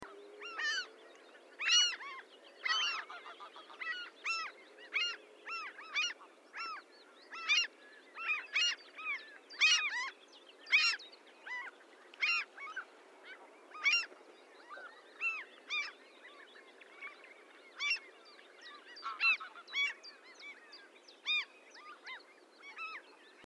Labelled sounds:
Common Gull (Larus canus)
- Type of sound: call
- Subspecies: canus
- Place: Dune reserve near Castricum, Noord-Holland, Netherlands
- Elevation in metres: 0
- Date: 2009-04-23 20:08
- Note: Adult birds in summer plumage, flying around above roost/ temporary roost before flying off to roost